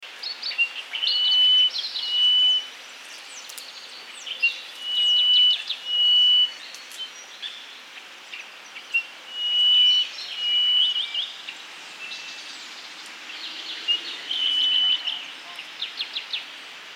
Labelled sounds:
Little Grassbird (Poodytes gramineus)
- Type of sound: song
- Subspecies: goulburni
- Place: Lake Wendouree, Ballarat City, Victoria, Australia
- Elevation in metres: 440
- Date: 2015-10-16 15:47